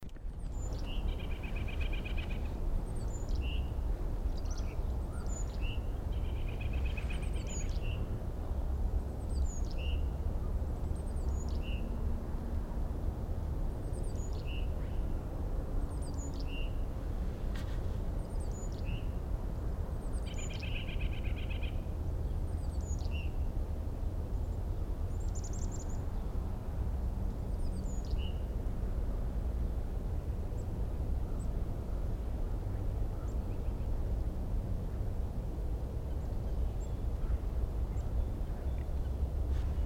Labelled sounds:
Black-capped Chickadee (Poecile atricapillus)
- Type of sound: call
- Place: Missoula, Missoula County, Montana, United States
- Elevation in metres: 950
- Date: 2016-03-04 12:09